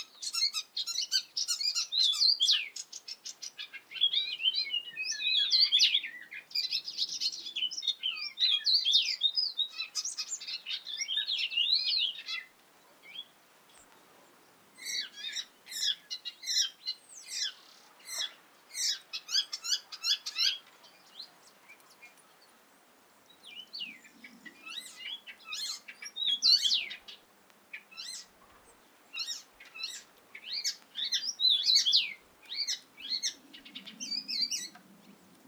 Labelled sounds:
Icterine Warbler (Hippolais icterina)
- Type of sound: song